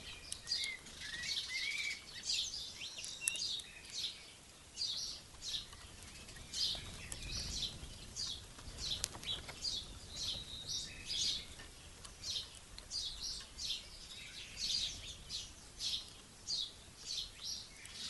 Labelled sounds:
House Sparrow (Passer domesticus)